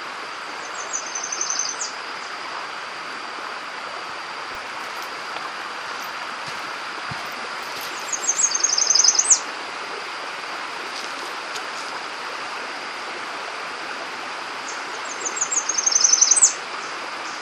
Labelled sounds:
Tropical Parula (Setophaga pitiayumi)
- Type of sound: song
- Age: adult
- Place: Alto Paraíso de Goiás, Alto Paraíso de Goiás, Goiás, Brazil
- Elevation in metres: 1200
- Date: 2021-06-22 16:05